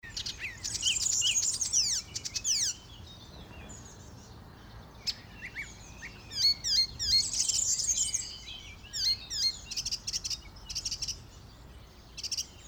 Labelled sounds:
Icterine Warbler (Hippolais icterina)
- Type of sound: song
- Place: Bozsok, Kőszegi, Vas County, Hungary
- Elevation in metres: 320
- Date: 2016-05-29 08:00